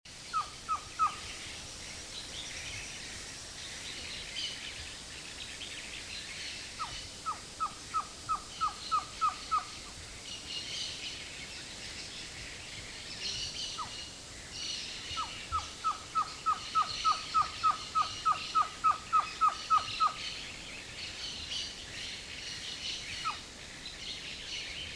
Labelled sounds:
Green-backed Trogon (Trogon viridis)
- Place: PNN Chiribiquete, cunaré- Amú, Colombia
- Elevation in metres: 350
- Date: 2001-01-02